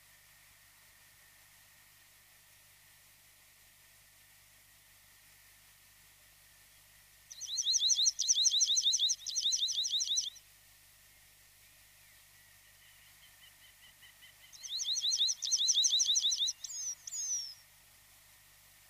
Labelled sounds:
Red-throated Pipit (Anthus cervinus)
- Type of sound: song